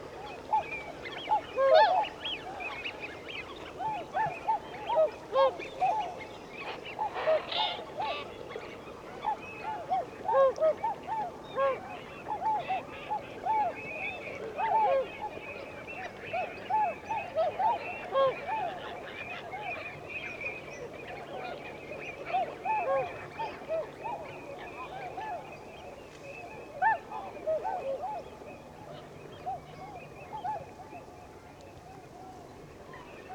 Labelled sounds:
Tundra Swan (Cygnus columbianus)